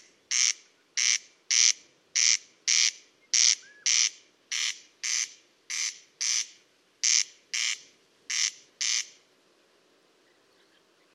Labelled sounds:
Corn Crake (Crex crex)
- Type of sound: song